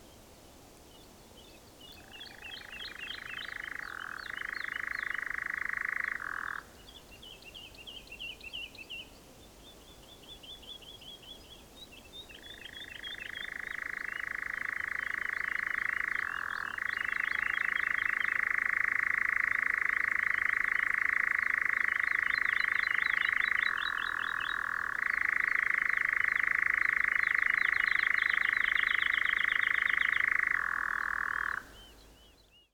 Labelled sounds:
European Nightjar (Caprimulgus europaeus)
- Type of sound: song